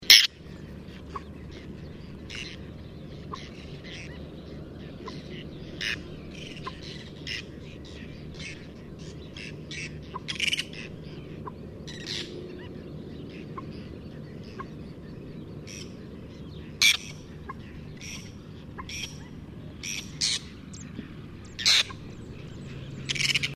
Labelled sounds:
Whiskered Tern (Chlidonias hybrida)
- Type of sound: alarm call, call
- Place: El Baix Ebre (near L'Ampolla), Tarragona, Catalunya, Spain
- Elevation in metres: 0
- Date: 2015-07-19 08:49
- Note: birds in flight near a breeding colony